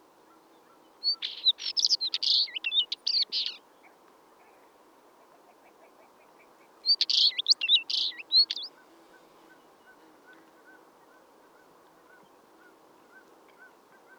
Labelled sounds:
Northern Wheatear (Oenanthe oenanthe)
- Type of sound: song